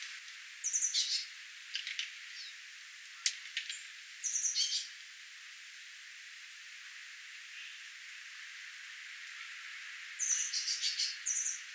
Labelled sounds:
Eurasian Blue Tit (Cyanistes caeruleus)
- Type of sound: call
- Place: Augsburg, Vogelmauer 13, Germany
- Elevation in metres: 480
- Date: 2016-01-25 10:30